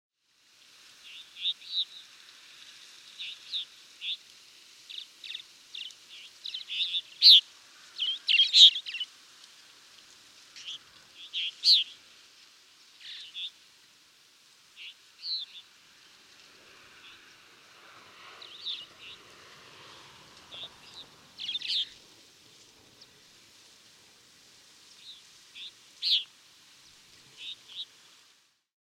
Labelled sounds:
Southern Martin (Progne elegans)